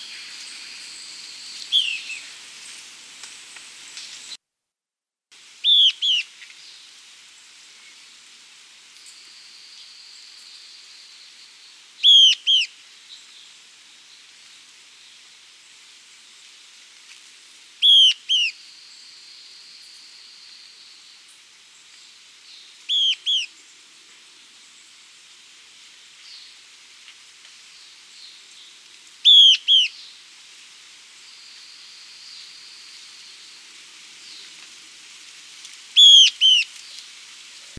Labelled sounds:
Euler's Flycatcher (Lathrotriccus euleri)
- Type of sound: call